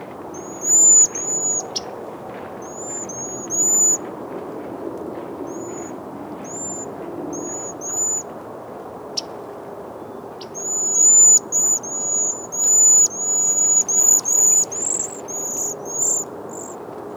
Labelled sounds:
Cedar Waxwing (Bombycilla cedrorum)
- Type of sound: song
- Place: Phil Hardberger Park (near San Antonio), Bexar County, Texas, United States
- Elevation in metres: 280
- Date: 2022-12-27 09:30